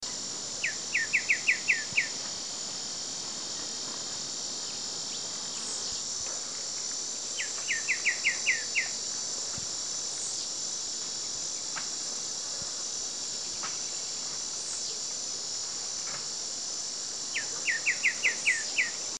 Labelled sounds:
White-winged Becard (Pachyramphus polychopterus)
- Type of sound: song
- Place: Reserva Ecológica de Guapiassu, RJ, Brazil
- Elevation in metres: 30
- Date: 2008-10-05 09:25